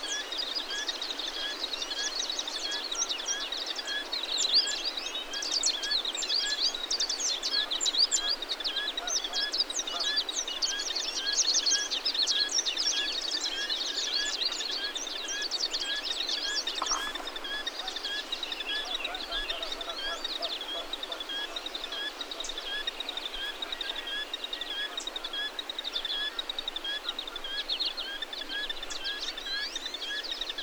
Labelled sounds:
Killdeer (Charadrius vociferus)
- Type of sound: call